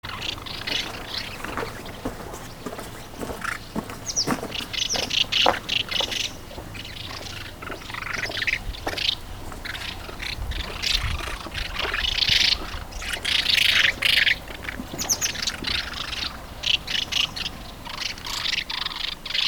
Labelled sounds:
Siberian House Martin (Delichon lagopodum)
- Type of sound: flight call
- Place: Khonuu, Momskiy Natsional'nyy Ulus, Respublika Sakha (Yakutiya), Russian Federation
- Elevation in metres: 200
- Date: 2021-06-07 06:00